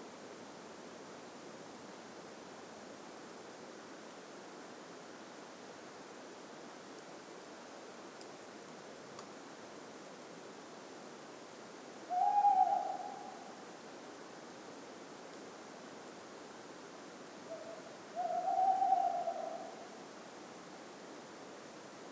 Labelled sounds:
Tawny Owl (Strix aluco)
- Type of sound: song